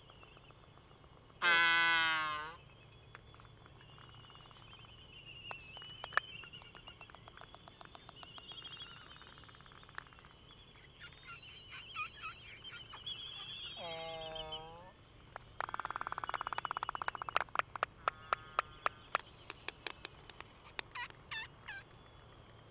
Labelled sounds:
Laysan Albatross (Phoebastria immutabilis)